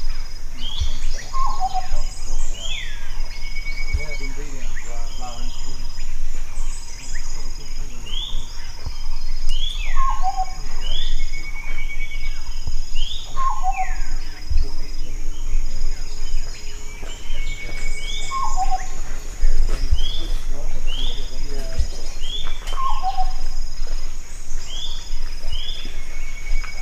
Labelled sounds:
Large Scimitar Babbler (Erythrogenys hypoleucos)
- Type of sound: call